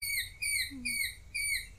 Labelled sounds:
Yellow-browed Woodpecker (Piculus aurulentus)
- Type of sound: song
- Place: Botucatu, São Paulo, Brazil
- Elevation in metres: 850
- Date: 2018-07-14 08:30